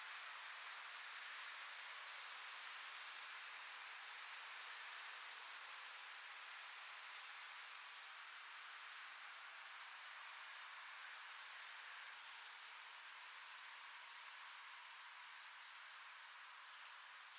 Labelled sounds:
Eurasian Blue Tit (Cyanistes caeruleus)
- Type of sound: song
- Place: Centro Urbano de Santo Tirso, Porto, Portugal
- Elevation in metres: 70
- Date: 2024-03-14 10:12